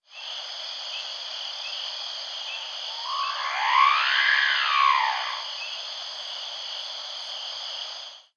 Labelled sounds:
Wattled Guan (Aburria aburri)
- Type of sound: song
- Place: Tarapoto tunnel road, San Martín, Peru
- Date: 2008-01-03 08:00
- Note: ID certainty 100%. (Archiv. tape 525 side A track 107 seq. A)